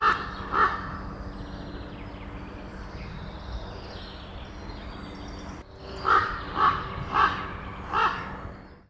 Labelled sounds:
Northern Raven (Corvus corax)
- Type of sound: call
- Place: Berlin, Berlin, Germany
- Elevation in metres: 70
- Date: 2012-04-20 00:00